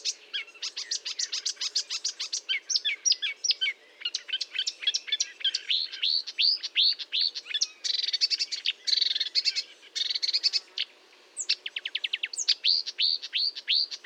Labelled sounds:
Marsh Warbler (Acrocephalus palustris)
- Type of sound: song